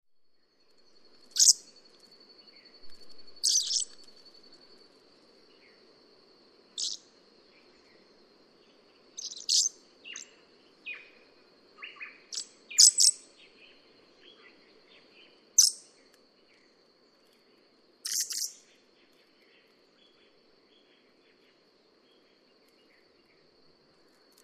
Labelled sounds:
Collared Lory (Vini solitaria)
- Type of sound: call
- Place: Abaca, Waterfall Track, Koroyanitu Heritage Park, Viti Levu, Fiji
- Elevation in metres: 600
- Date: 2012-06-05 09:26
- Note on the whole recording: Same individuals as XC 108864. Calls of two birds perched in flowering tree, flying off in the end. Recording equipment: Telinga Pro 7 stereo dat mic, sound devices 702